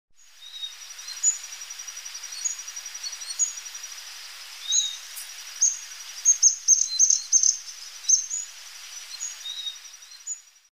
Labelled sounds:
Torrent Tyrannulet (Serpophaga cinerea)
- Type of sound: call, song
- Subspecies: cinerea
- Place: Pichincha: Mindo area, Ecuador
- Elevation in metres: 1400